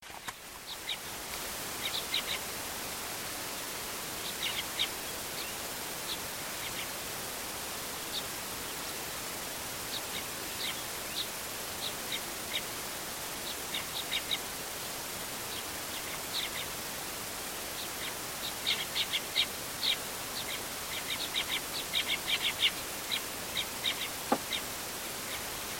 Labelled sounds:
Red-headed Finch (Amadina erythrocephala)
- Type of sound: call
- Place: Graaff-Reinet, Western District, Eastern Cape, South Africa
- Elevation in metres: 650
- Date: 2017-08-12 08:30